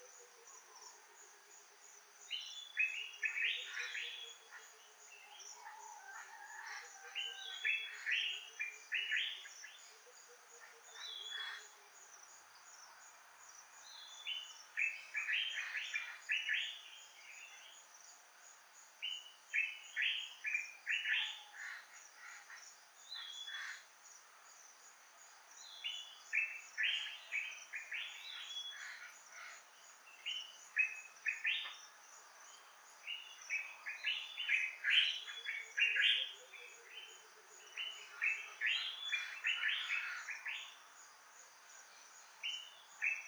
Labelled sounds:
Common Bulbul (Pycnonotus barbatus)
- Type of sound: song